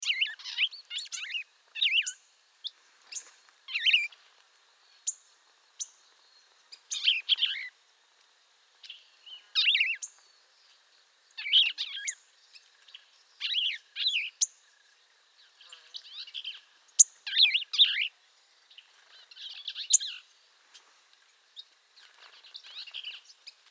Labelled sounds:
Plumbeous Vireo (Vireo plumbeus)
- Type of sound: song
- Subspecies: plumbeus
- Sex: male
- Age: adult
- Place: Leslie Canyon National Wildlife Refuge, Cochise County, Arizona, United States
- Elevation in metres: 1400
- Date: 2022-09-19 07:02
- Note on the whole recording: two birds present, I think only one singing; migrants here (could possibly consider wintering); intermittent song, with quiet periods and periods of soft, tentative song; interval shortened at 2:21 by 20 seconds and 2:58 by 4 seconds, to remove partial annotation; 3:41, probably the same bird; singing while foraging in acacias on the hillside; shortened at 6:15, with scolds and interactions of two high in ash trees; some very good parts, hence 'A', but some long gaps and quiet parts, too